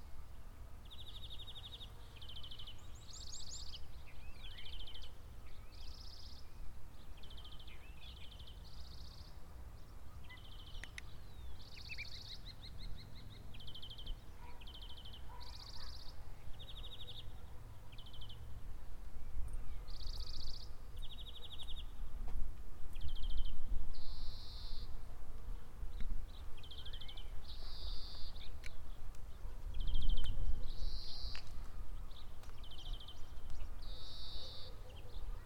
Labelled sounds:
European Greenfinch (Chloris chloris)
- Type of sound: song